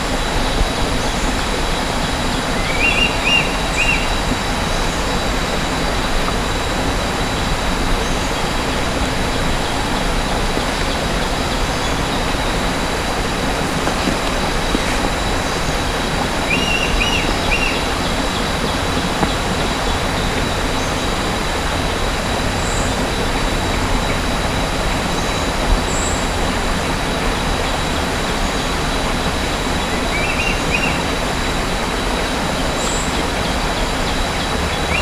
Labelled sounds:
Crested Serpent Eagle (Spilornis cheela)
- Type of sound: call
- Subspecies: asturinus
- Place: Onolimbu, Nias, Indonesia
- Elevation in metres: 115
- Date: 2019-03-10